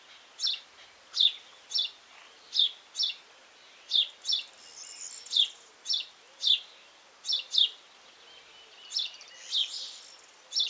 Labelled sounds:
House Sparrow (Passer domesticus)
- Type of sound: call